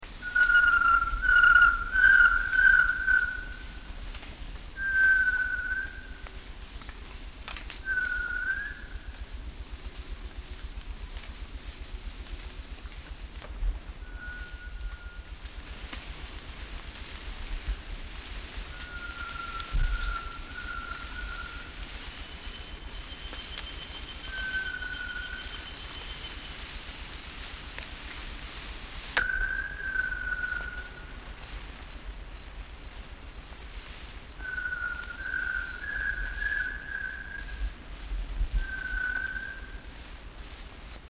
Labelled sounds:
Variegated Tinamou (Crypturellus variegatus)
- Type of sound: song
- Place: Una, Ecoparque, Brazil
- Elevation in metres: 50
- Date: 2004-03-09
- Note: Previously published on AVoCet as AV10271. Certainty: 100%. ID determined by: seen, not seen singing; matches XC cuts. GPS: estimate from Google Earth